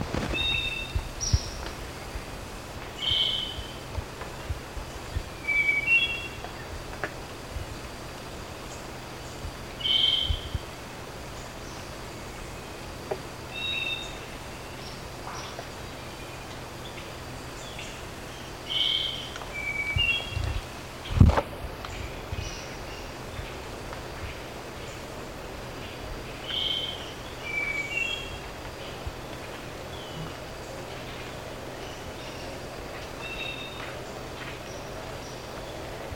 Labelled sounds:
Speckled Nightingale-Thrush (Catharus maculatus)
- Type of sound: song
- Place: Camp 1 Mirador, Volcan Sumaco, Provincia de Napo, Ecuador
- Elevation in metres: 1600
- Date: 2003-11-06 15:00